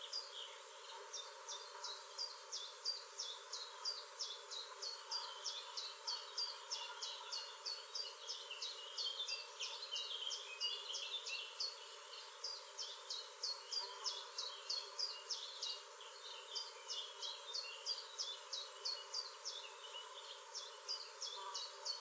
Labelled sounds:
Common Chiffchaff (Phylloscopus collybita)
- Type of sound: song